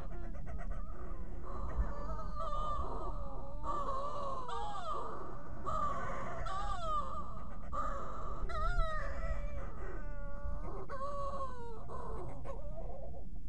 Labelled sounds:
Yelkouan Shearwater (Puffinus yelkouan)